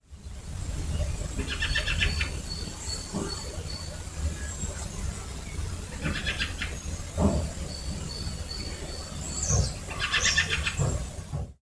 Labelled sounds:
Fieldfare (Turdus pilaris)
- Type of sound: call
- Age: adult
- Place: Bioglio Fraz.gisetto (near Ceretto), Provincia di Biella, Piemonte, Italy
- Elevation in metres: 460
- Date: 2024-02-04 10:30